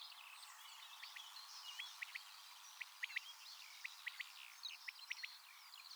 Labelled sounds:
Common Quail (Coturnix coturnix)
- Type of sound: song
- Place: Corlay, France
- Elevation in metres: 220
- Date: 2023-05-23 12:30
- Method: in the hand